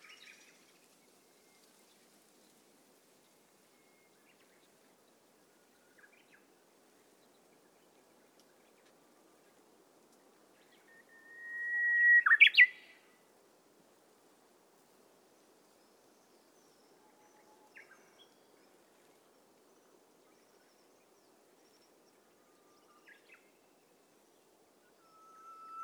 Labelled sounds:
Japanese Bush Warbler (Horornis diphone)